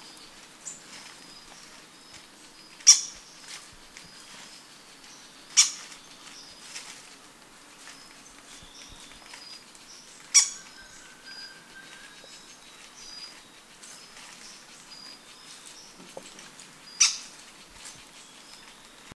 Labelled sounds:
Buff-browed Foliage-gleaner (Syndactyla rufosuperciliata)
- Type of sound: chamado